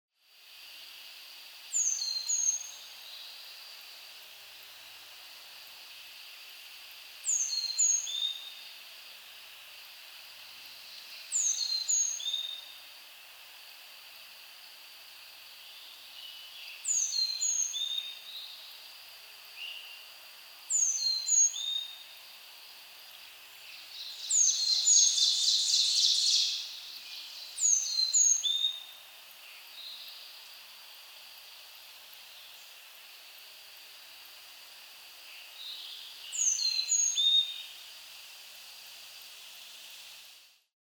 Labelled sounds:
Carolina Chickadee (Poecile carolinensis)
- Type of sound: song
- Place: Mammoth Cave National Park, Kentucky, United States
- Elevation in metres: 240
- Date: 2013-05-23 13:04